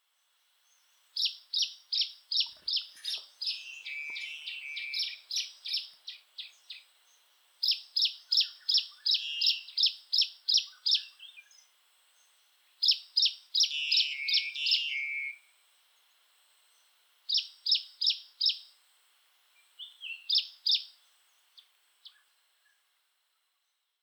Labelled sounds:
Hill Prinia (Prinia superciliaris)
- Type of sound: song
- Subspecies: klossi
- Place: Tad Fane, Paksong KM38, Champasak, Laos
- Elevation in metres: 950
- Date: 2021-03-21 07:30